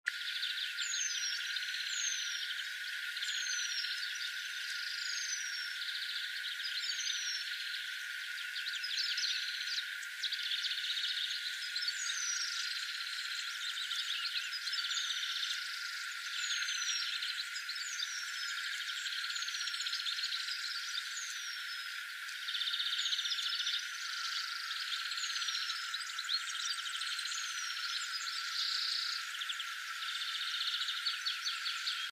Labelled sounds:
Eurasian Penduline Tit (Remiz pendulinus)
- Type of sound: call
- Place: paseo de san juan de aznalfarache, sevilla, andalucía, Spain
- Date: 2015-04-11